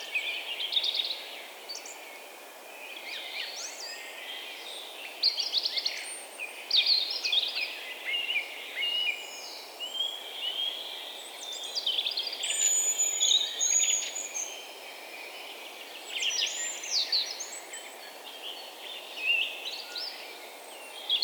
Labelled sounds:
Hazel Grouse (Tetrastes bonasia)
- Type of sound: song